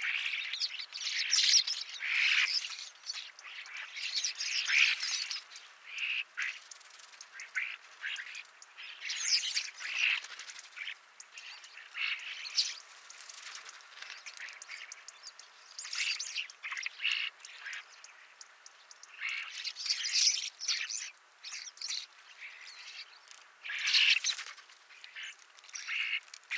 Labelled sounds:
Common Starling (Sturnus vulgaris)